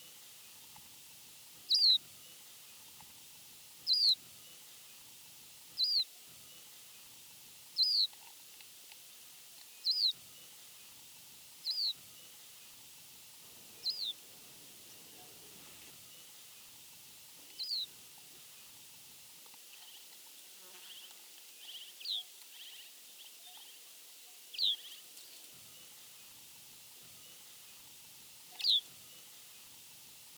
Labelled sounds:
Red-capped Lark (Calandrella cinerea)